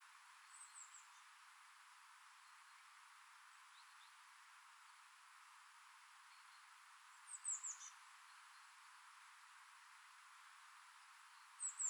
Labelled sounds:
Eurasian Blue Tit (Cyanistes caeruleus)
- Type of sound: call
- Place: Siebentischwald, Augsburg, Bavarian Swabia, Bavaria, Germany
- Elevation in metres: 500
- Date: 2015-01-22 12:00